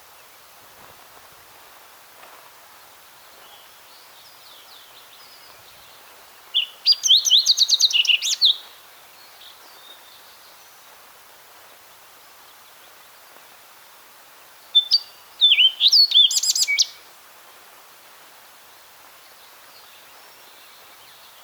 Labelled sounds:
Thick-billed Fox Sparrow (Passerella megarhyncha)
- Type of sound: song